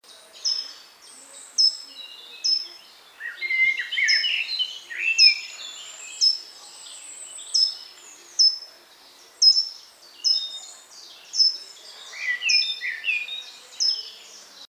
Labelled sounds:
Short-toed Treecreeper (Certhia brachydactyla)
- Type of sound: call
- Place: D, NW, LEV, Opladen. Imbacher Weg, Garten und Gartenbrachen, Germany
- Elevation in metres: 80
- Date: 2020-05-10 10:53
- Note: Two birds calling frequently like this